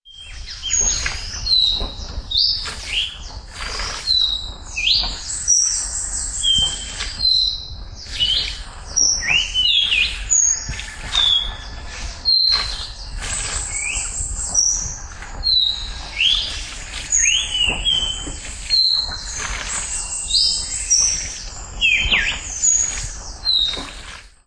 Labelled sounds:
Philippine Leaf Warbler (Phylloscopus olivaceus)
- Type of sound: call
- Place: Mount Apo, Davao City, Davao del Sur, Davao Region, Philippines
- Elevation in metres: 800
- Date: 2014-03-03 08:30